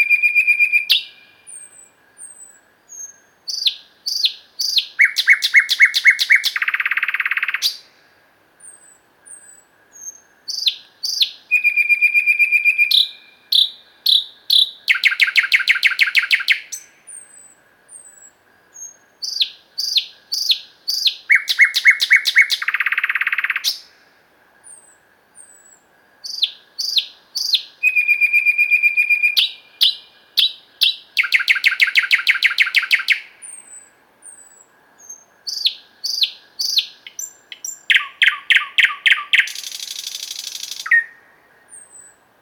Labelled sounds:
Thrush Nightingale (Luscinia luscinia)
- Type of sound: song